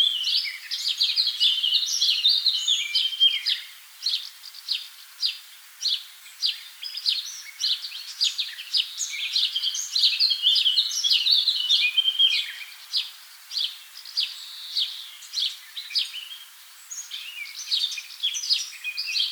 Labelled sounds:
Eurasian Blackcap (Sylvia atricapilla)
- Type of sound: song